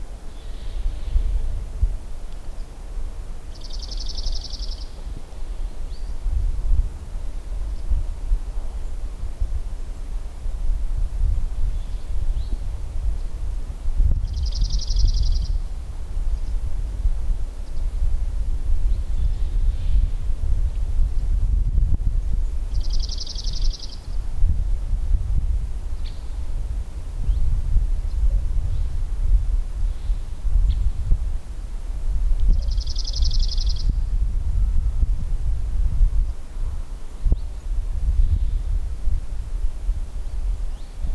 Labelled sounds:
Cirl Bunting (Emberiza cirlus)
- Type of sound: song